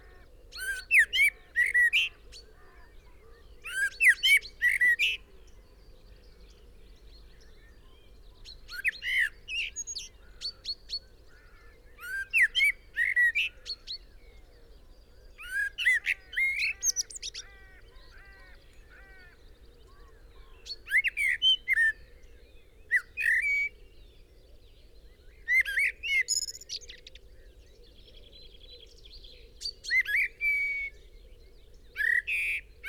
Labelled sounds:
Common Blackbird (Turdus merula)
- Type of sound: song